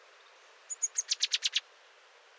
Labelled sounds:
Golden-backed Mountain Tanager (Cnemathraupis aureodorsalis)
- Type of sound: call, flight call
- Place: Huánuco: Bosque Unchog, Peru
- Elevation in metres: 3600
- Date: 2015-06-11 08:00
- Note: call given during flight as it headed overhead and down into the valley